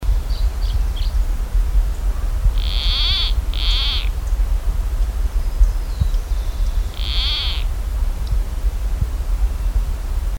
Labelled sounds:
White-tipped Plantcutter (Phytotoma rutila)
- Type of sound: song
- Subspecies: angustirostris
- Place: Salta: 1 km S Incahuasi, RN 51, Argentina
- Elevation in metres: 2240
- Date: 2022-12-23 07:38